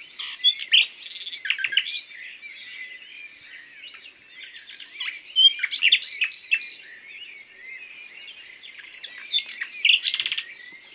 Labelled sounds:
Common Nightingale (Luscinia megarhynchos)
- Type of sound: song